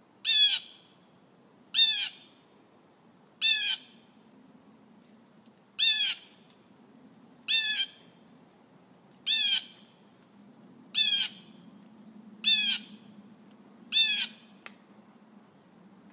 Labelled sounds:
Blue Jay (Cyanocitta cristata)
- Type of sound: call